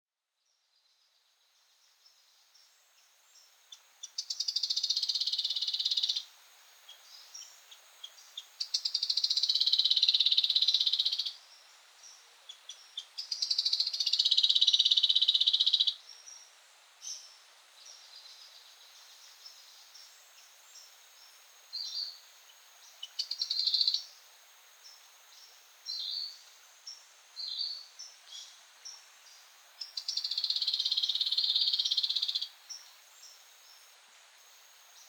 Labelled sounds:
Trilling Gnatwren (Ramphocaenus melanurus)
- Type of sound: alarm call
- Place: Torti, Panamá Province, Panama
- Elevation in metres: 120
- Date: 2023-12-25 11:41